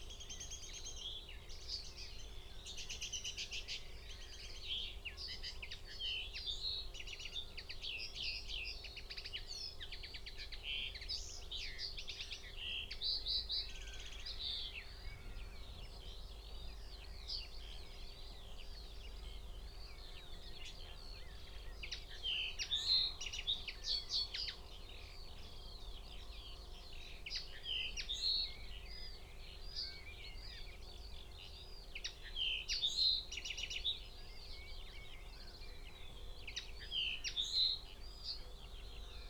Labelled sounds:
Willow Warbler (Phylloscopus trochilus)